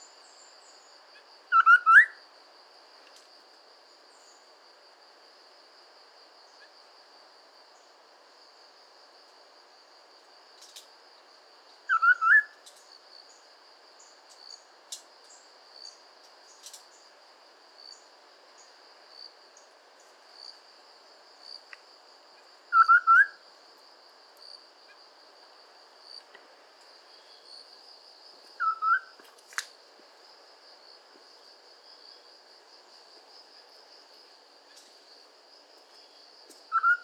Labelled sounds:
Streak-breasted Scimitar Babbler (Pomatorhinus ruficollis)
- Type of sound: song
- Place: Pak Sha O, Sai Kung District, New Territories, Hong Kong, China
- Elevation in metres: 70
- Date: 2018-10-20 07:00
- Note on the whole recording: Evergreen broadleaf closed-canopy woodland. Normalised, 8dB NR, 12dB HP 500Hz. Birds in HK are presumed to derive from an ex-captive population as it lies some distance away from the native range. On plumage they appear to most resemble hunanensis